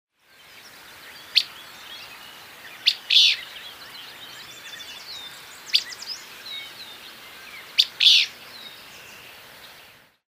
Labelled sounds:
Willow Flycatcher (Empidonax traillii)
- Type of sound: song
- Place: Magee Marsh, Ohio, United States
- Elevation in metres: 170
- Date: 2012-05-10 11:56